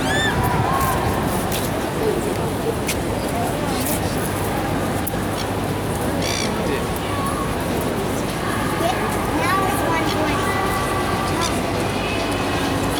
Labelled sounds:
Silver Gull (Chroicocephalus novaehollandiae)
- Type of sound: call